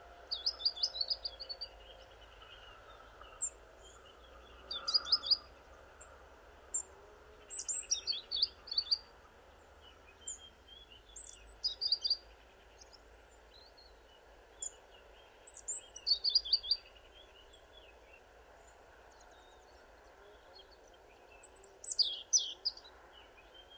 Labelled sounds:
European Robin (Erithacus rubecula)
- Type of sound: song
- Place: Hyères, Var, Provence-Alpes-Côte d'Azur, France
- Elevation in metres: 0
- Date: 2017-11-03 09:30
- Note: imitation of Green sandpiper in winter song